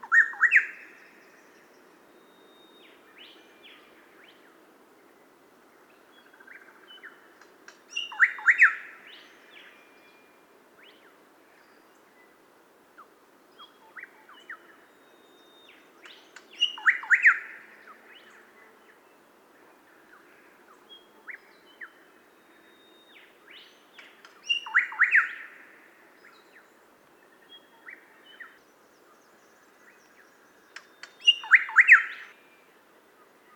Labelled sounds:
Grey Shrikethrush (Colluricincla harmonica)
- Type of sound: song